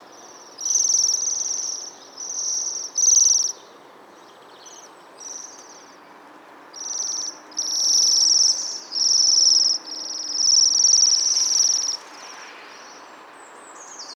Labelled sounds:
Bohemian Waxwing (Bombycilla garrulus)
- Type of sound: call
- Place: Newcastle upon Tyne, Tyne and Wear, England, United Kingdom
- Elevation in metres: 90
- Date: 1991-03-16 17:00
- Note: pre-flight calls flock 12; HPF 250Hz for traffic in urban garden